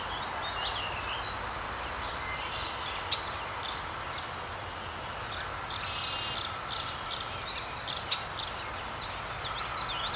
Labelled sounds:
Red-winged Blackbird (Agelaius phoeniceus)
- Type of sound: note version, seer
- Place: Ernest Oros Nature Preserve, Avenel, New Jersey 0 call, United States
- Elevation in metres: 2
- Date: 2020-05-27 07:30